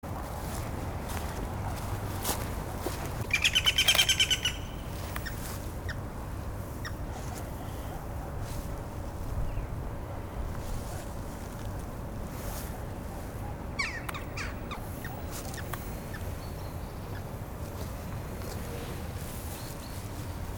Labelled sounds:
Grey-headed Woodpecker (Picus canus)
- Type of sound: alarm call, call, flight call
- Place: Cheboksary, gorod Cheboksary, Chuvashia, Russian Federation
- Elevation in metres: 150
- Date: 2013-11-03 11:00